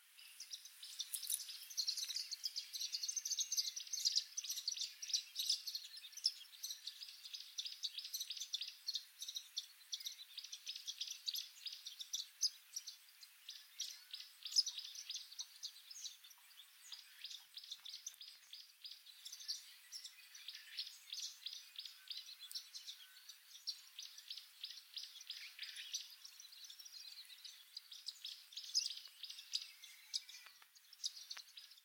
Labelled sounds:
African Silverbill (Euodice cantans)
- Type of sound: call
- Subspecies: cantans
- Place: Parc forestier de Hann, Dakar, Senegal
- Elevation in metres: 10
- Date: 2016-06-18 10:30
- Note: Contact calls from a flock of 15-20 birds